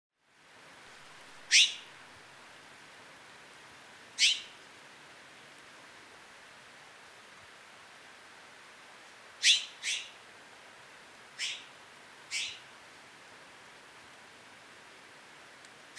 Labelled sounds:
Mexican Jay (Aphelocoma wollweberi)
- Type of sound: call
- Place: Madera Canyon, Santa Cruz Co., Arizona, United States
- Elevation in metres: 1500
- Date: 2015-05-04 14:06
- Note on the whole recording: single bird moving along ground